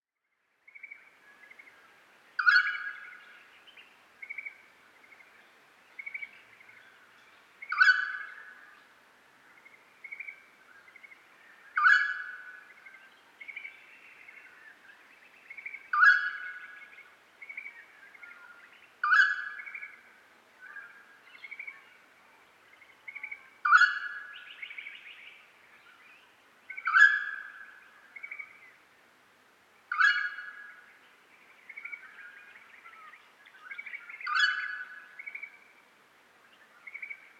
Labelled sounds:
Noisy Friarbird (Philemon corniculatus)
- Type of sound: call
- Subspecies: monachus
- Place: Eurimbula, Gladstone Regional, Queensland, Australia
- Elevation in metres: 10
- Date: 2018-09-09 08:30